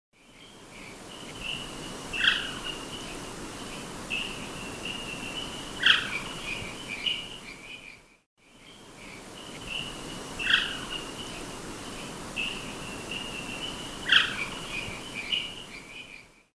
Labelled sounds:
Masked Trogon (Trogon personatus)
- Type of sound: alarm call
- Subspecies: assimilis
- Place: Esmeraldas: Cayapachupa, Cordillera de Toisán, Cotacachi-Cayapas Ecological Reserve, Ecuador
- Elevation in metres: 3100